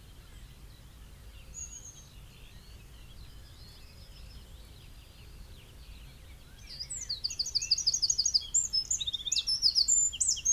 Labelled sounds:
Eurasian Wren (Troglodytes troglodytes)
- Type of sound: song